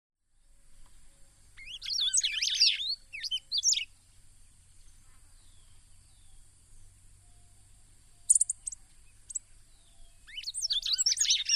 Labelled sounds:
Chestnut-crowned Sparrow-Weaver (Plocepasser superciliosus)
- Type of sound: song
- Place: Mole National Park, Ghana
- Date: 2022-03-16 11:00